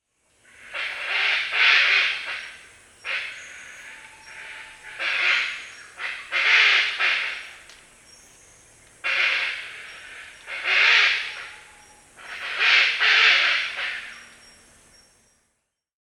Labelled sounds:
Black Hornbill (Anthracoceros malayanus)
- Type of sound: call
- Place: Lower Kinabatangan River, Sabah, Borneo, Malaysia
- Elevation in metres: 20
- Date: 2015-07-22 08:00